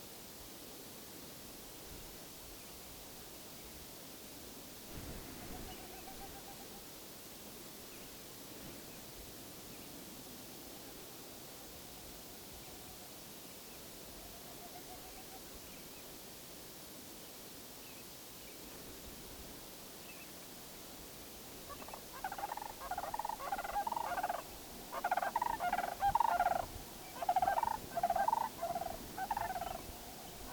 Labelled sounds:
Sandhill Crane (Antigone canadensis)
- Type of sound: call
- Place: Belt Park, Little Belt Mountains, Cascade County, Montana, United States
- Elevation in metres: 1900
- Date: 2017-05-05 21:15